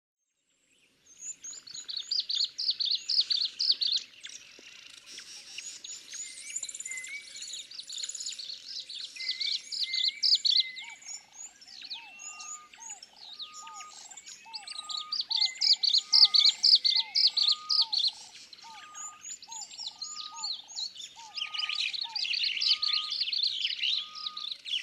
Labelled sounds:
Red-faced Crombec (Sylvietta whytii)
- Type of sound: song
- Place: Same - Kisiwani road, Kilimanjaro, Tanzania
- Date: 2019-11-01 09:00